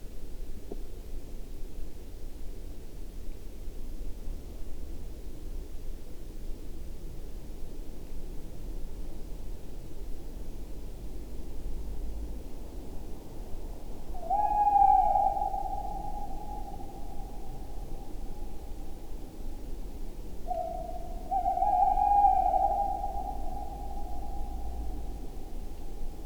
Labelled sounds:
Tawny Owl (Strix aluco)
- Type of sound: song